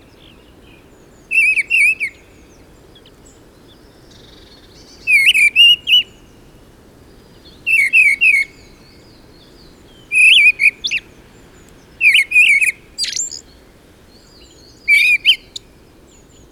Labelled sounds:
Mistle Thrush (Turdus viscivorus)
- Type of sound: song